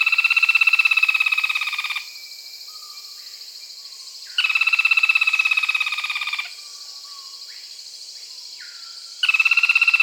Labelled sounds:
Olive-backed Foliage-gleaner (Automolus infuscatus)
- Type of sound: song